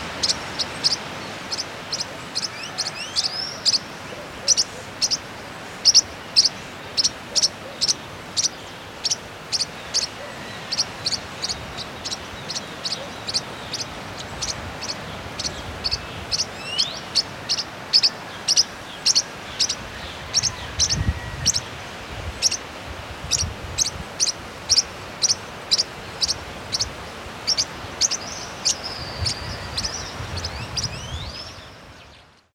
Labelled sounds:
Pacific Parrotlet (Forpus coelestis)
- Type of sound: call